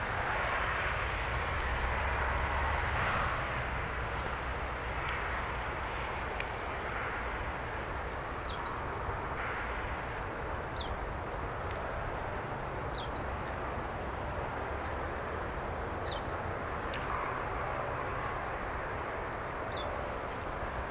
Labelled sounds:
Hume's Leaf Warbler (Phylloscopus humei)
- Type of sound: call
- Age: adult
- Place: Saint-Clément-des-Baleines, Charente-Maritime, Nouvelle-Aquitaine, France
- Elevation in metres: 0
- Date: 2022-02-22 14:19